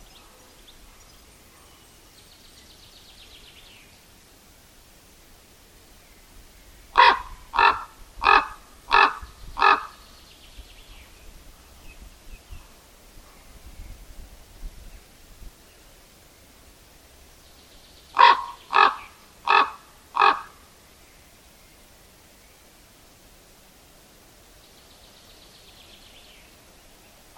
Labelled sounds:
Northern Raven (Corvus corax)
- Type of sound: call